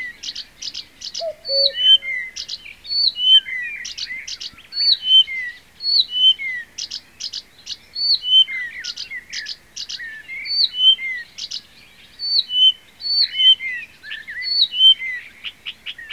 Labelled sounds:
Blyth's Reed Warbler (Acrocephalus dumetorum)
- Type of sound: song